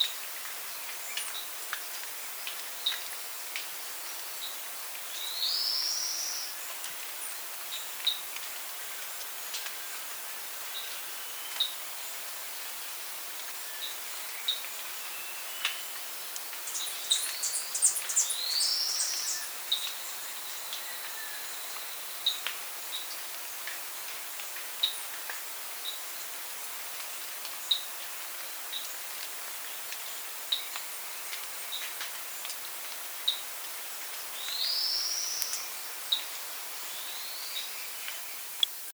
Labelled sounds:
Golden-browed Chat-Tyrant (Silvicultrix pulchella)
- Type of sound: call